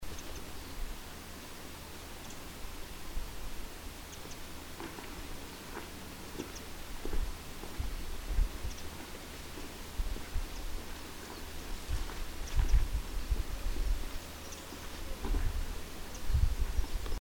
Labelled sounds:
White-rumped Spinetail (Zoonavena sylvatica)
- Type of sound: flight call
- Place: Bhulkan, Chamoli, Uttarakhand, India
- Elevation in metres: 2900
- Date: 2013-05-23 10:00
- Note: some bird in flight near cliff rocky area i am top on hill about 4000 m